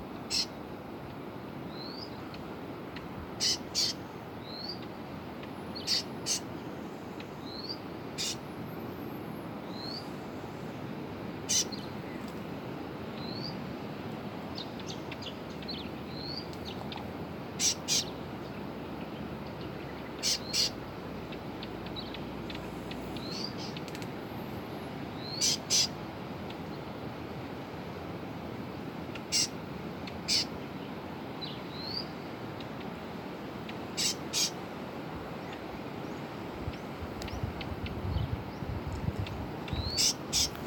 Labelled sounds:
Rufous-banded Honeyeater (Conopophila albogularis)
- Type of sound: call